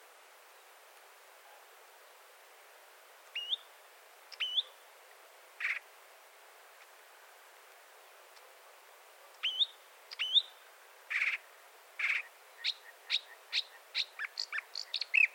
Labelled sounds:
Marsh Warbler (Acrocephalus palustris)
- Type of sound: song
- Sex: male
- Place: Gmina Wieczfnia Kościelna (near Łęg), Mława County, Masovian Voivodeship, Poland
- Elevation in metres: 150
- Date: 2013-07-01 01:30
- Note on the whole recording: Recording distance ca 4 m (Olympus LS-3). Bird was singing inside the rushes. Habitat: marsh and willow shrubs